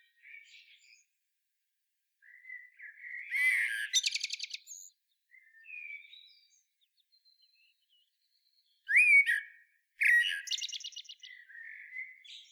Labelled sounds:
Common Blackbird (Turdus merula)
- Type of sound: song